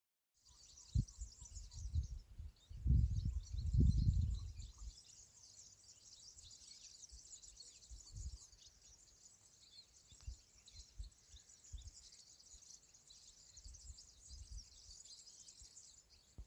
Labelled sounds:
European Serin (Serinus serinus)
- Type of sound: song
- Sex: male
- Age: adult
- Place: San Giovanni in Fiore, Province of Cosenza, Calabria, Italy
- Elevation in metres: 650
- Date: 2020-12-11 13:30